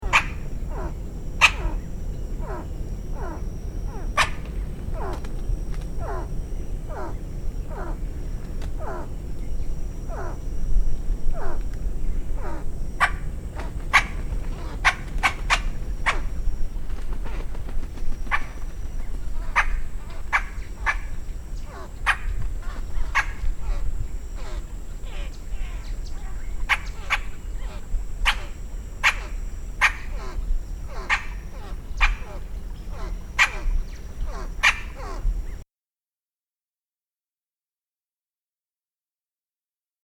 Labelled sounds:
Montezuma Oropendola (Psarocolius montezuma)
- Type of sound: call
- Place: Parque Yaguarundi, Mexico
- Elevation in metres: 40
- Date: 2012-01-08
- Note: probably adult and chick. bird seen